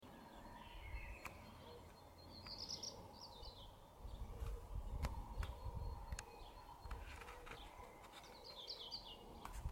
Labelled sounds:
Common Redstart (Phoenicurus phoenicurus)
- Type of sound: aberrant, song
- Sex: male
- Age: adult
- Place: Bonnelles, Yvelines, Île-de-France, France
- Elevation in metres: 130
- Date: 2020-05-02 18:00